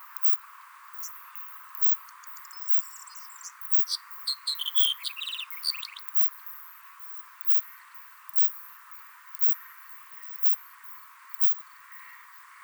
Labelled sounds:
Black-headed Bunting (Emberiza melanocephala)